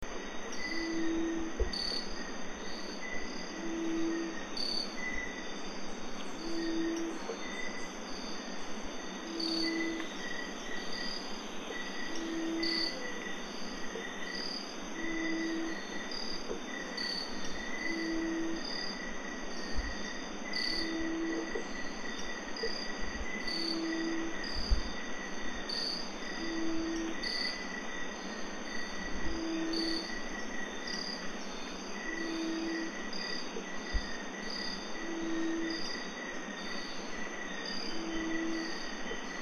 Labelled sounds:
Ruddy Quail-Dove (Geotrygon montana)
- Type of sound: song
- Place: Belmonte, Bahia, Brazil
- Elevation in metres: 20
- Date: 2015-04-08 07:00